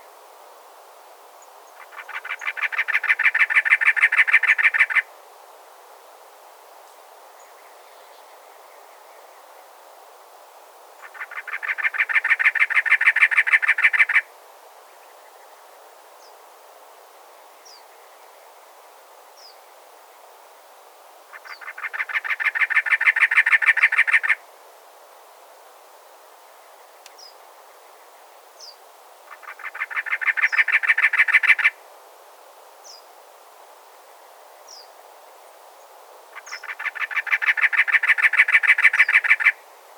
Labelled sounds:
Cactus Wren (Campylorhynchus brunneicapillus)
- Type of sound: song